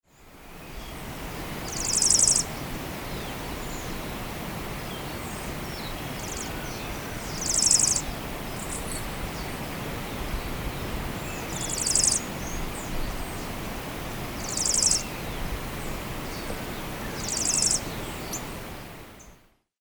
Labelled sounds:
Ash-breasted Sierra Finch (Geospizopsis plebejus)
- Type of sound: song
- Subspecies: ocularis
- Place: Loja: 3 km N of Amaluza, Ecuador
- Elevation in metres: 1850